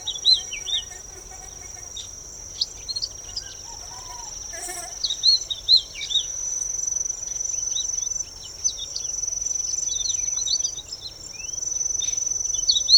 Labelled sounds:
Northern Crombec (Sylvietta brachyura)